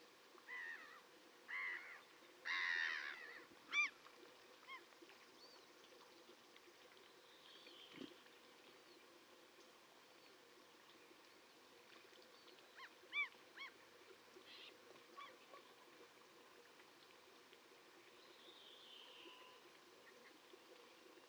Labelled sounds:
Common Gull (Larus canus)
- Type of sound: flight call